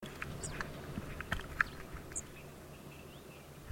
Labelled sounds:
Black-faced Bunting (Emberiza spodocephala)
- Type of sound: call
- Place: Bulgan, Ömnögovi, Mongolia
- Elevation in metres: 1400
- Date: 2017-05-23 06:00